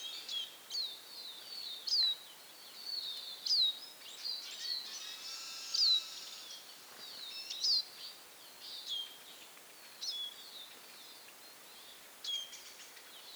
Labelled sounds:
Eurasian Siskin (Spinus spinus)